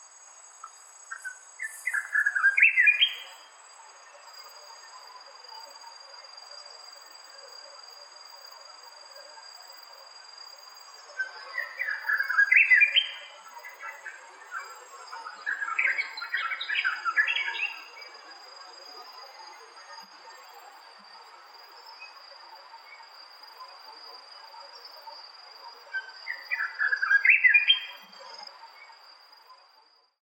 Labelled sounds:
Little Greenbul (Eurillas virens)
- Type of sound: song